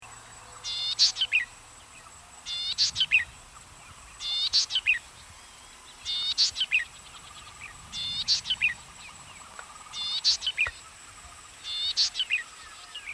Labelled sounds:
Golden-headed Cisticola (Cisticola exilis)
- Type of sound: song
- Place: Khao Yai National Park, Nakhon Ratchasima, Thailand
- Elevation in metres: 780
- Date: 2002-04-16
- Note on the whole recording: Singing high up in the air over grassy area